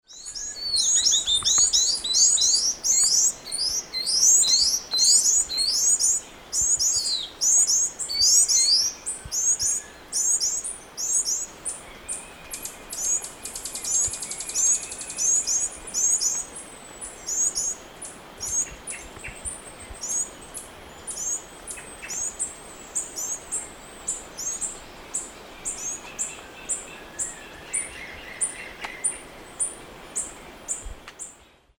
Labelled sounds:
Hooded Mountain Tanager (Buthraupis montana)
- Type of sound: call, song
- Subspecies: cucullata
- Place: Napo: upper Cordillera de los Huacamayos, Ecuador
- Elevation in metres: 2200